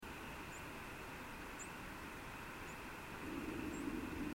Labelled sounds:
Chipping Sparrow (Spizella passerina)
- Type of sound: flight call, nocturnal flight call
- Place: United States Caroline New York Nocturnal Flight Call Recording Station, United States
- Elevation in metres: 420
- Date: 2013-04-18 00:00
- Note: These are a set of 4 Nocturnal flight calls from Chipping Sparrow recorded between midnight and 5 AM